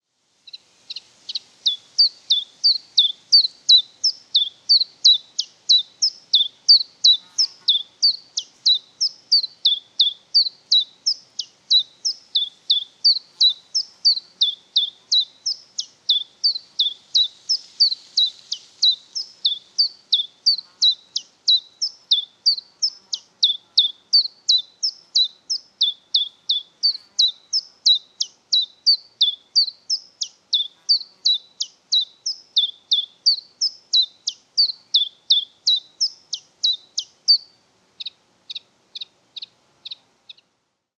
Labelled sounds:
Common Chiffchaff (Phylloscopus collybita)
- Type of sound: song
- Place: Kåddis, Umeå, Västerbottens län, Sweden
- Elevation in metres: 60
- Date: 2023-07-12 16:00